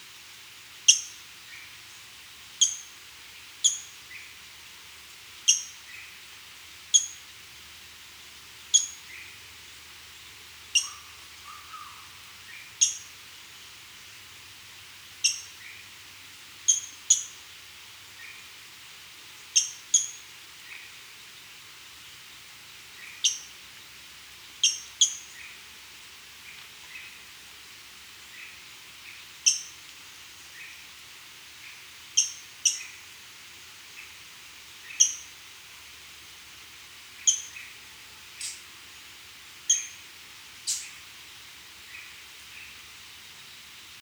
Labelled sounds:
Mottle-cheeked Tyrannulet (Phylloscartes ventralis)
- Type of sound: call